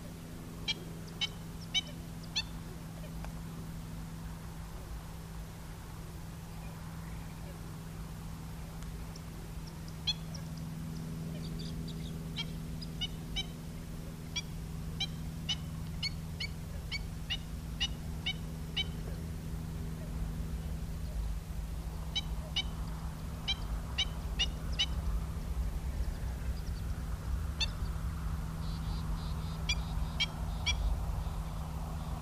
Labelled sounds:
Black-winged Stilt (Himantopus himantopus)
- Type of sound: alarm call